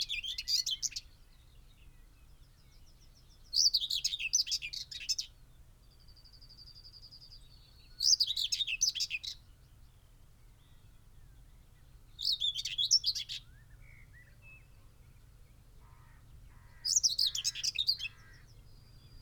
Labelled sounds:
Common Whitethroat (Curruca communis)
- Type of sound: song